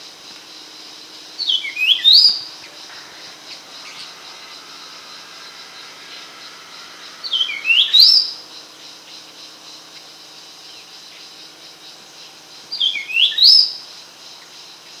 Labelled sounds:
Mountain Fulvetta (Alcippe peracensis)
- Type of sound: call, song
- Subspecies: peracensis
- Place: Telecom loop. Fraser's Hill (Bukit Fraser), Pahang, Malaysia
- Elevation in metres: 1300
- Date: 1982-10-29 11:00
- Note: Small flock along road to telecom station